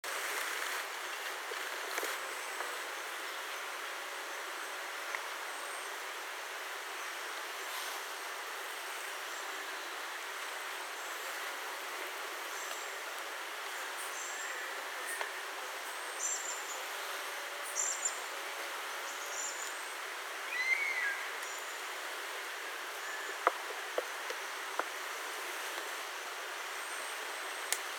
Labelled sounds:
Crested Serpent Eagle (Spilornis cheela)
- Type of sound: call
- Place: Kaeng Krachan National Park, Ban Krang, KM 15-18, Phetchaburi, Thailand
- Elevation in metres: 320
- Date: 2019-01-07 09:00